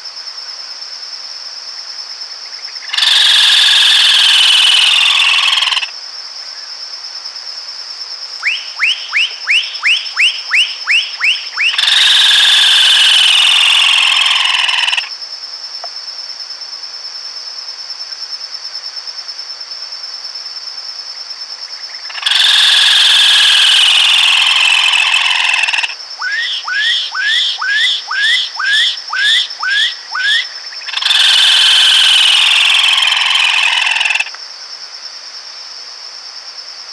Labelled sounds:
Rufous-sided Crake (Laterallus melanophaius)
- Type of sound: song